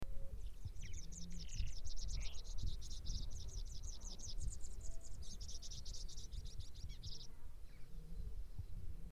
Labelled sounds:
Greater Yellow Finch (Sicalis auriventris)
- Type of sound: song
- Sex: male
- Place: Cerro Curamalal (Serranías de Ventania), Pdo. Saavedra, Pcia. Buenos Aires, Argentina
- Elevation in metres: 950
- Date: 2015-11-30 10:00
- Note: Sicalis holmbergi: Fig3Ag BLL 483-01. Long song. Lopez-Lanus (2017) A new species of Yellow-Finch (Thraupidae: Sicalis) from